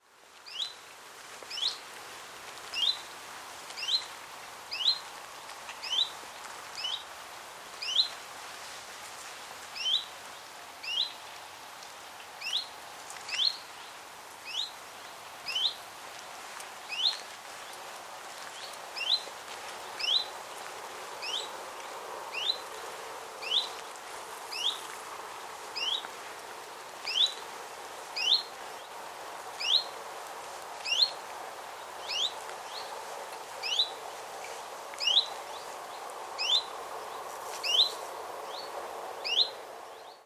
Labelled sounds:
Common Chiffchaff (Phylloscopus collybita)
- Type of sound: call
- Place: Eriskircher Ried Friedrichshafen, Germany
- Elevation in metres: 400
- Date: 2014-09-13 13:30